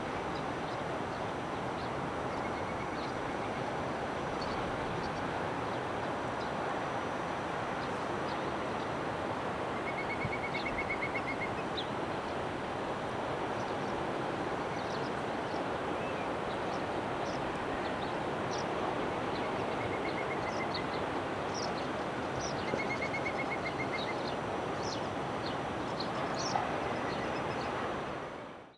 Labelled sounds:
Eurasian Whimbrel (Numenius phaeopus)